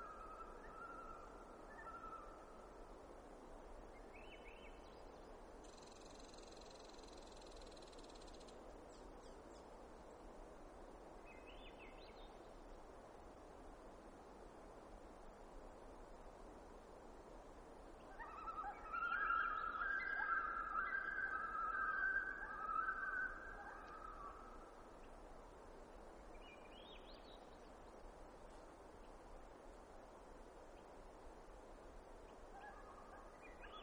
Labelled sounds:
Common Loon (Gavia immer)
- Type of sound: call